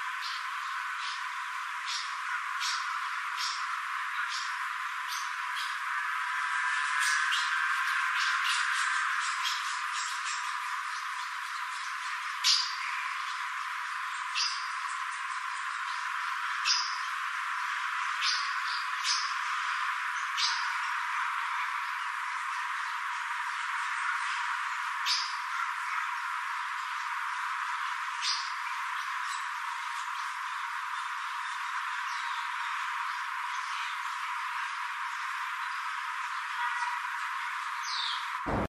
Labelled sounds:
Common House Martin (Delichon urbicum)